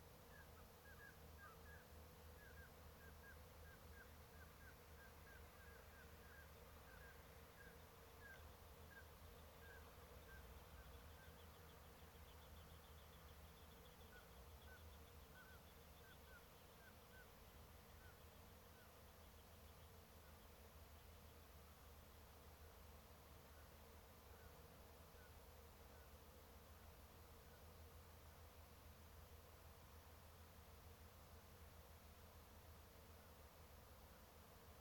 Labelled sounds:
Common Scoter (Melanitta nigra)
- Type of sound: nocturnal flight call